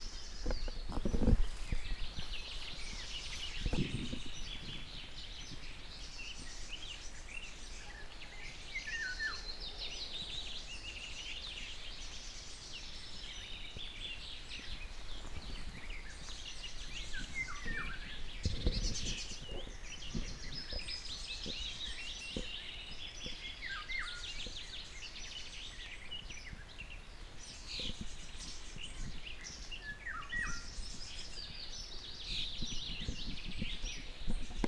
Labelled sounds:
Eurasian Golden Oriole (Oriolus oriolus)
- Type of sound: song
- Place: Lövholmen kvismaren, Örebro County, Sweden
- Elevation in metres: 30
- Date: 2022-06-07 11:30